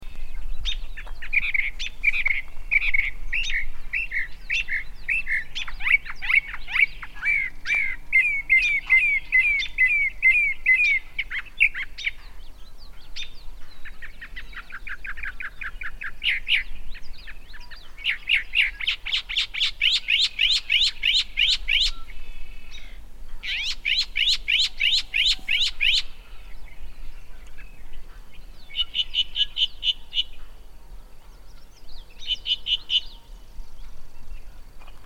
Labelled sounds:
Northern Mockingbird (Mimus polyglottos)
- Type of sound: song
- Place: Fort Lyon Marshes, Bent Co., Colorado, United States
- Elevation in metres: 1200
- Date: 2013-05-13 20:30
- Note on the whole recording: Singing from wooded area adjacent to large cattail marsh